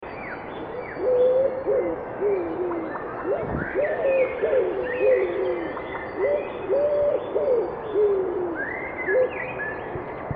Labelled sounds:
Common Wood Pigeon (Columba palumbus)
- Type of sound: song
- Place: Dwingelderveld, Drenthe, Netherlands
- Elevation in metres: 5
- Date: 2009-04-07